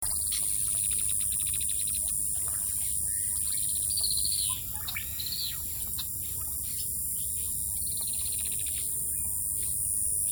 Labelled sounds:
Red-winged Blackbird (Agelaius phoeniceus)
- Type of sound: call, song
- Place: Reserva El Jicarito, Choluteca, Honduras
- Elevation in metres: 10
- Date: 2017-09-07 10:30